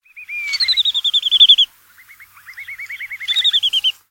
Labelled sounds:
Afghan Babbler (Argya huttoni)
- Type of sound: alarm call
- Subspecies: salvadorii
- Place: Abdali Farms, Kuwait
- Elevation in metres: 30
- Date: 2008-04-05 07:00